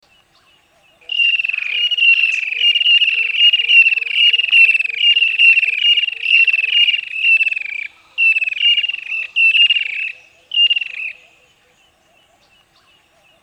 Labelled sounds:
Striped Kingfisher (Halcyon chelicuti)
- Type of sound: song
- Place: Airport Road, Gambela, Ethiopia
- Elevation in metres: 500
- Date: 2014-12-16 07:50
- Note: natural vocalization; duet from a pair of birds sitting on a wire through tall dry forest